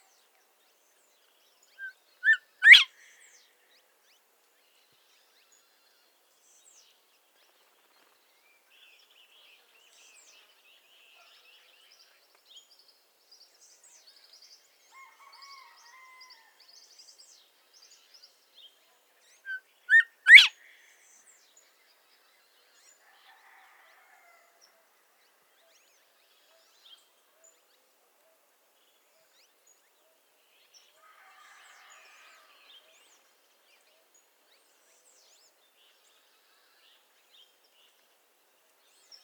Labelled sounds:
Crested Bobwhite (Colinus cristatus)
- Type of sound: song
- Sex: male
- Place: Mana Dulce, Cundinamarca, Colombia
- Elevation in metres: 380
- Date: 2020-06-08 17:30